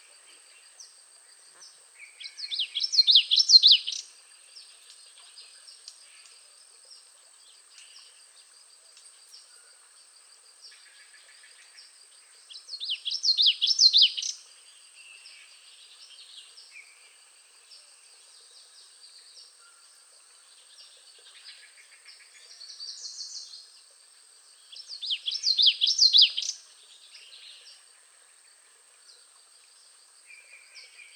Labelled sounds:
Common Yellowthroat (Geothlypis trichas)
- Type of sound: song